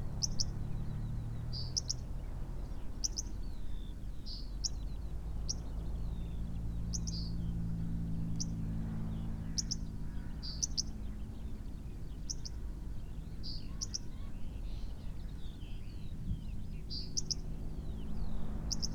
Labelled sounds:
Corn Bunting (Emberiza calandra)